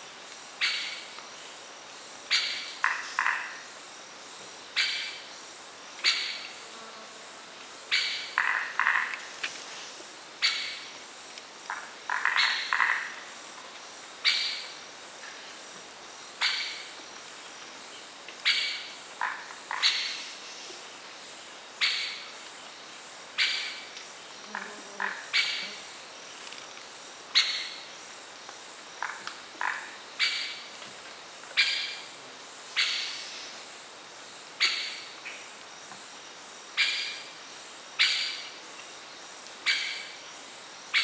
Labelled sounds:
Stripe-breasted Woodpecker (Dendrocopos atratus)
- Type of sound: call